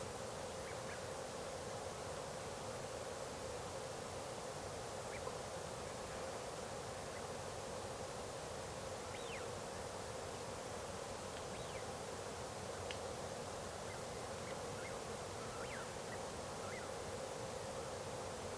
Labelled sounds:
Eurasian Wigeon (Mareca penelope)
- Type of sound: nocturnal flight call
- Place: Rochefort, Namur, Wallonie, Belgium
- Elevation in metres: 240
- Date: 2024-03-25 01:24